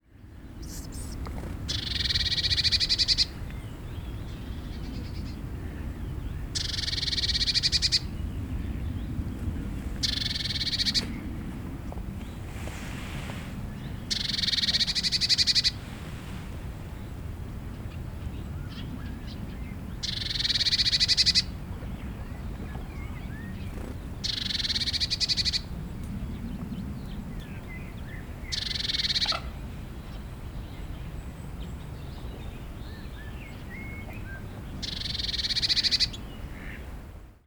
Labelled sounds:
Eurasian Blue Tit (Cyanistes caeruleus)
- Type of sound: song
- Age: adult
- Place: Nové Mlýny middle reservoir, South Moravia, Czech Republic
- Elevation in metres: 170
- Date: 2022-04-19 10:00